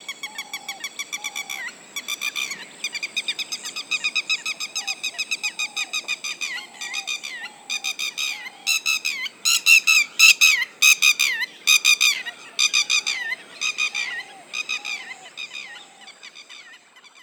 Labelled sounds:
Red-wattled Lapwing (Vanellus indicus)
- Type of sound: alarm call
- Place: Tangalle, Hambantota, Southern Province, Sri Lanka
- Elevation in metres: 0
- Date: 2015-01-23 07:30
- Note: mobbing a dog